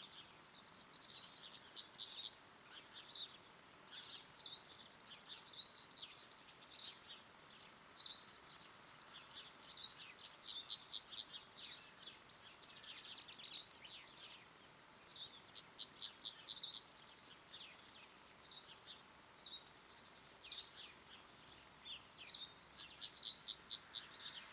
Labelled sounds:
Yellowhammer (Emberiza citrinella)
- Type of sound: song